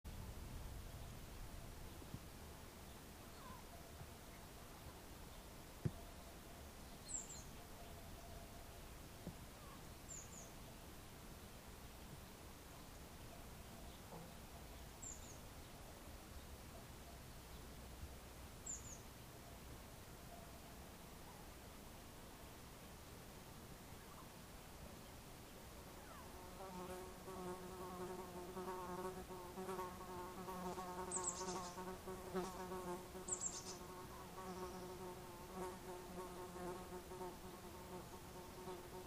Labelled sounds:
Eurasian Blue Tit (Cyanistes caeruleus)
- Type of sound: call
- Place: rivera del huéznar, sierra norte, sevilla, andalucía, Spain
- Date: 2015-01-16